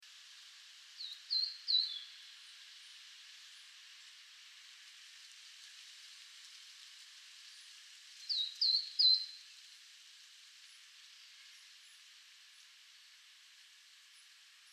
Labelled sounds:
Verdin (Auriparus flaviceps)
- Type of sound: song
- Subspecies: acaciarum
- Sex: male, uncertain
- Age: adult
- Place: Zona de Restauración Laguna Grande, Baja California, Mexico
- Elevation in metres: 10
- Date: 2021-05-14 14:12
- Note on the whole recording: not seen; inside a cottonwood-willow bosque; interval shortened at 0:28 and 0:31; increasing calling, with more than one bird; best after 0:53